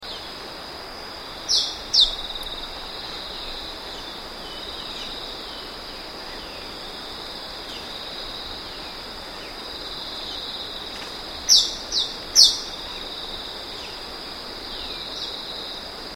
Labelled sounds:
Apo Myna (Goodfellowia miranda)
- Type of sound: call
- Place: Mount Kitanglad, Mindanao, Philippines
- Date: 2009-01-02 11:00